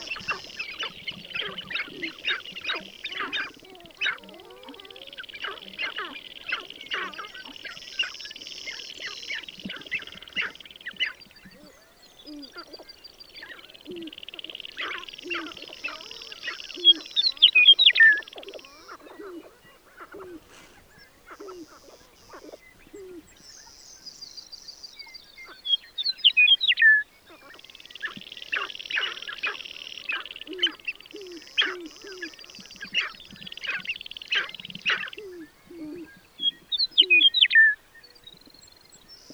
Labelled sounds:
Western Meadowlark (Sturnella neglecta)
- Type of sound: song